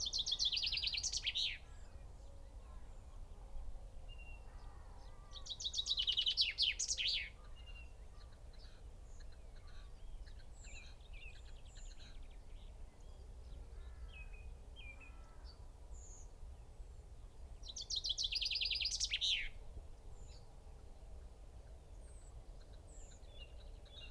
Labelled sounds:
Common Chaffinch (Fringilla coelebs)
- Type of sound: song